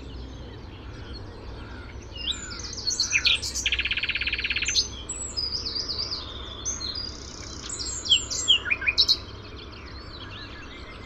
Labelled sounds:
Common Nightingale (Luscinia megarhynchos)
- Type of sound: song